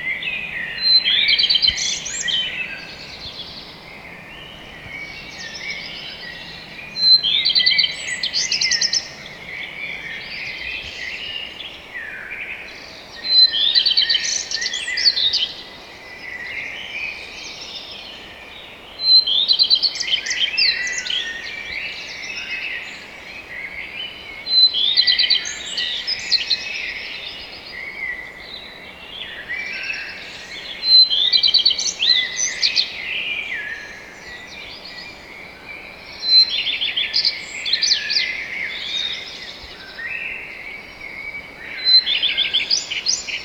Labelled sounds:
Common Redstart (Phoenicurus phoenicurus)
- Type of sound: song